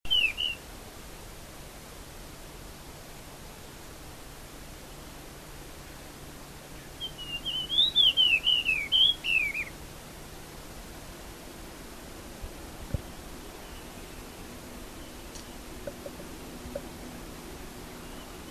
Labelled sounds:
Kikuyu White-eye (Zosterops kikuyuensis)
- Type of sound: song
- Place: Brackenhurst, Limuru, NW of Nairobi, Kenya
- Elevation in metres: 2162
- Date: 2012-01-15 14:30